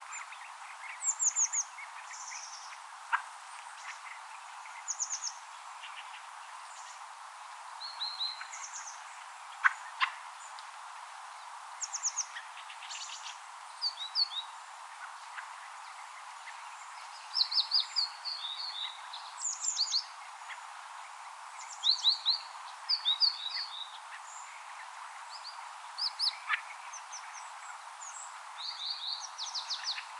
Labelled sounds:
Fieldfare (Turdus pilaris)
- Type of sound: call, song, subsong
- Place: Siebentischwald, Augsburg, Bavarian Swabia, Bavaria, Germany
- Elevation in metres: 500
- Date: 2014-10-25 10:00
- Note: 'flock of 70(?) birds' - -In in mixed forest